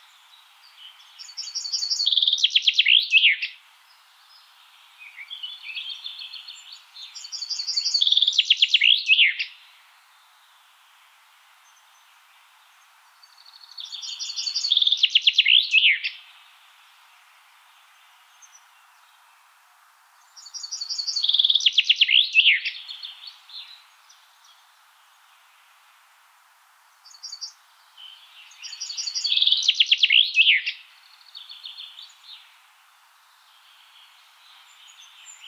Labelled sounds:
Common Chaffinch (Fringilla coelebs)
- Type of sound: song